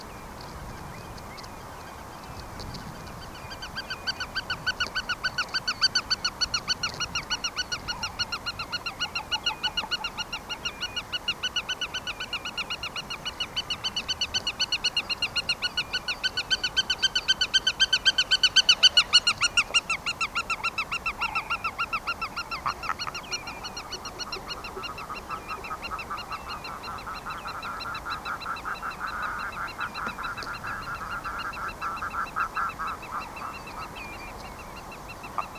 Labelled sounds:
Black-tailed Godwit (Limosa limosa)
- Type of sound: song
- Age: adult
- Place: Slettnes wetland, Karlsøy, Troms, Norway
- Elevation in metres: 20
- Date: 2019-05-19 05:00
- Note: Zoom H5 Telinga ProX stereo, HighPass-filter 6db in Audacity